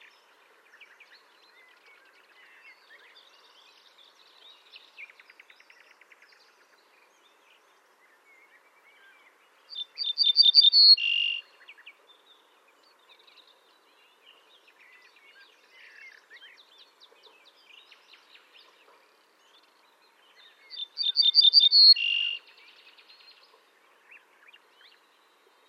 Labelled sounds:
Ortolan Bunting (Emberiza hortulana)
- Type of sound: song